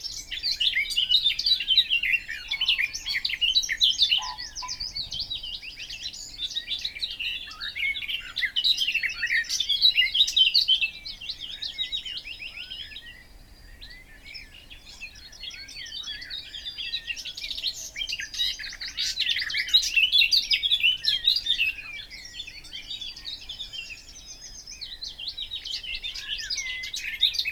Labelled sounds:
Garden Warbler (Sylvia borin)
- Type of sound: song